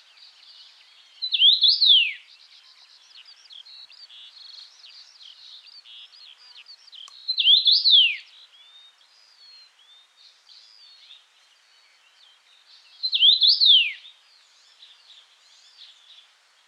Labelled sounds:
Common Rosefinch (Carpodacus erythrinus)
- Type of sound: song